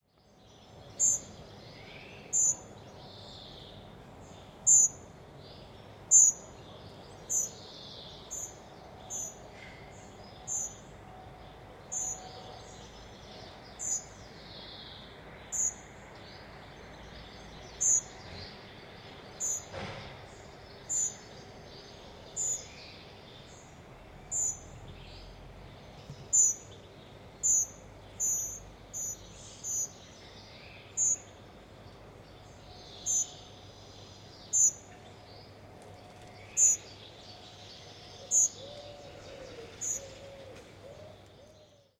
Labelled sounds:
Spotted Flycatcher (Muscicapa striata)
- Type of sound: begging call
- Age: juvenile
- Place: Strenzfeld, Salzlandkreis, Sachsen-Anhalt, Germany
- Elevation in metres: 80
- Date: 2016-07-17 19:55